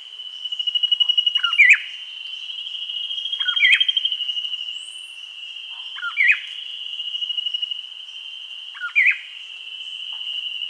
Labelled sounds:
Grey-breasted Wood Wren (Henicorhina leucophrys)
- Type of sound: song